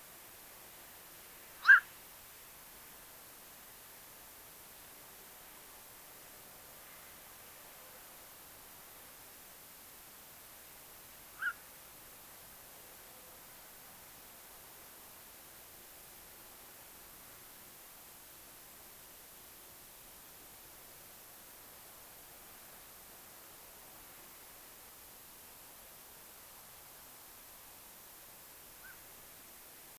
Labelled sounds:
Black-crowned Night Heron (Nycticorax nycticorax)
- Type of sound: flight call